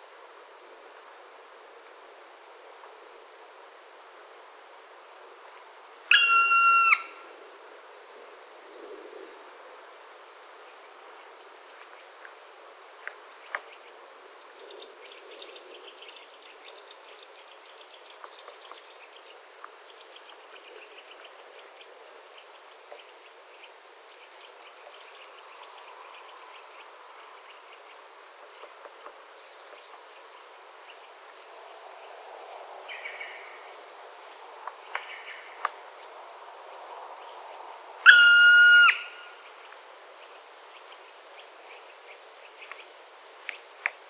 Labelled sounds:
Black Woodpecker (Dryocopus martius)
- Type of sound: call